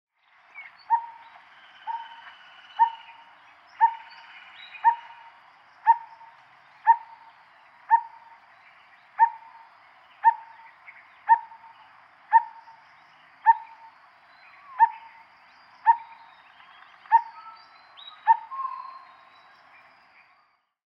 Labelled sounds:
Coppersmith Barbet (Psilopogon haemacephalus)
- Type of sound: song
- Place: Kuala Selangor, Selangor., Malaysia
- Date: 2014-06-07 17:45